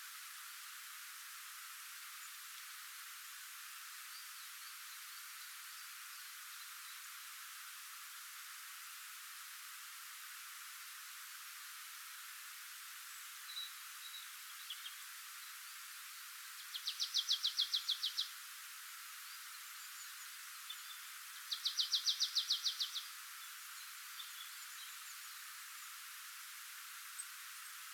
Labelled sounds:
Marsh Tit (Poecile palustris)
- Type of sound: song